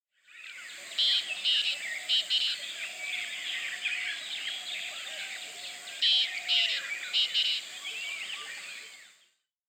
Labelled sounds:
Black Francolin (Francolinus francolinus)
- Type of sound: song
- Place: Chitwan National Park, Nepal
- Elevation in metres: 200
- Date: 2012-04-03 08:30
- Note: Male perched on top of a stump and calling for over 20 minutes